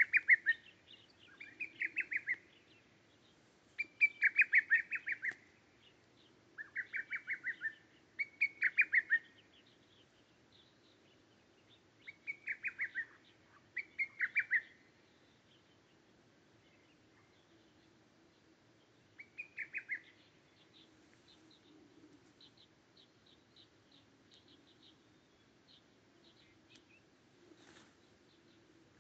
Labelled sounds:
Lesser Cuckoo (Cuculus poliocephalus)